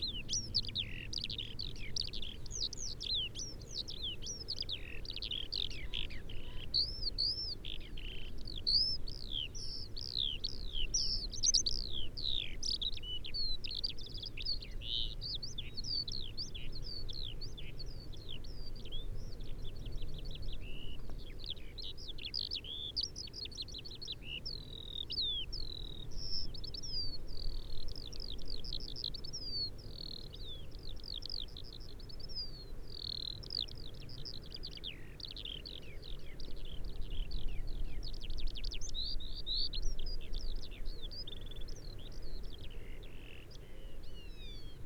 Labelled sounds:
Eurasian Skylark (Alauda arvensis)
- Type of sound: song